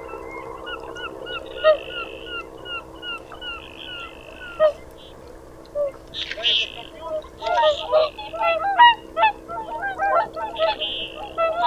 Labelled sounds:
Common Goldeneye (Bucephala clangula)
- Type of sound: song